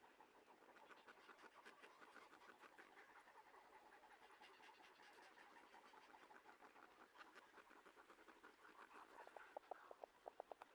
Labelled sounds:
Antarctic Petrel (Thalassoica antarctica)